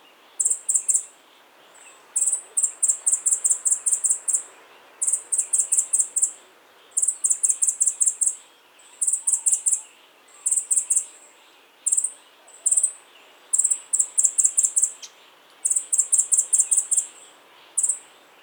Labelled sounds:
Red Fody (Foudia madagascariensis)
- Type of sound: song